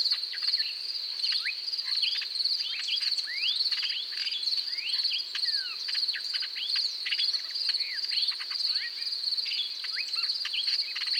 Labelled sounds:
Hooded Oriole (Icterus cucullatus)
- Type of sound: dawn song